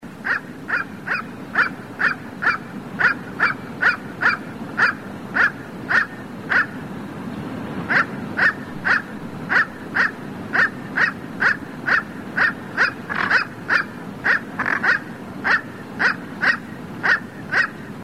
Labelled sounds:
Brazilian Merganser (Mergus octosetaceus)
- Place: Rio São Francisco, Vargem Bonita, Minas Gerais state, Brazil
- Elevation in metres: 900
- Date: 2007-06-14 09:30